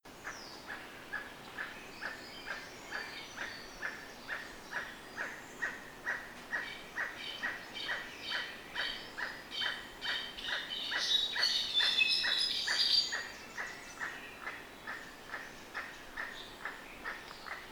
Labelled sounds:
Emerald Toucanet (Aulacorhynchus prasinus)
- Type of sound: call
- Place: El Astillero, Reserva Comunal, San Bartolomé Milpas Altas, Sacatepequez, Guatemala
- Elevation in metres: 2300
- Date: 2013-04-19 06:35